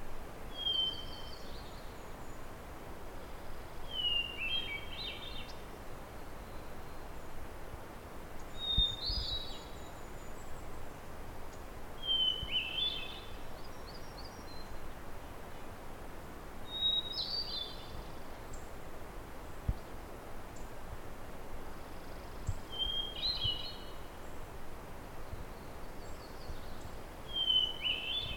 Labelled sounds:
Hermit Thrush (Catharus guttatus)
- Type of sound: song